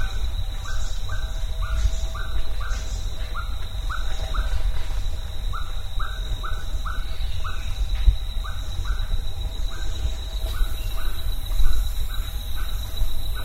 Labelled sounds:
Blackish Tapaculo (Scytalopus latrans)
- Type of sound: song